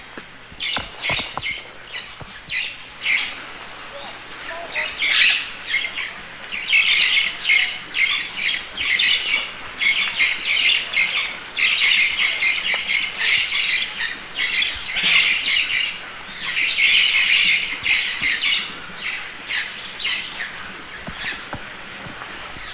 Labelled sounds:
Maroon-tailed Parakeet (Pyrrhura melanura)
- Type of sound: call
- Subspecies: melanura
- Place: Sacha Lodge, Rio Napo, Orellana, Ecuador
- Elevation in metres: 250
- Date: 1998-03-03